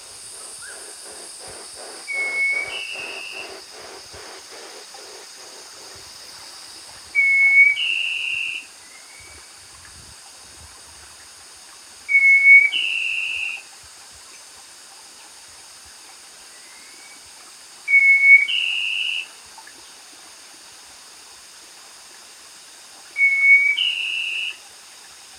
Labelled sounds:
Marbled Wren-Babbler (Turdinus marmoratus)
- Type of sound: song